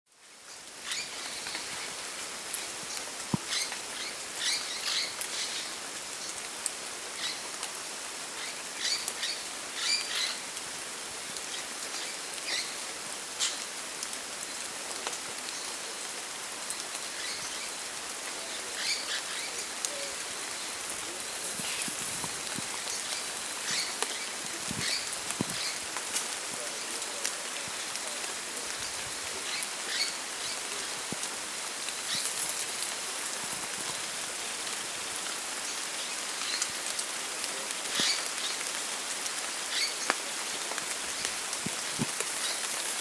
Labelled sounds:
Red-billed Parrot (Pionus sordidus)
- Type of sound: call, flight call
- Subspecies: corallinus
- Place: Gualaquiza, Morona Santiago, Ecuador
- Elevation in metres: 1600
- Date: 2014-04-17 17:30